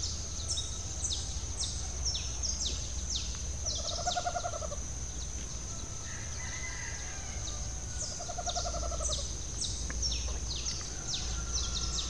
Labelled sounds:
Tropical Screech Owl (Megascops choliba)
- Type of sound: song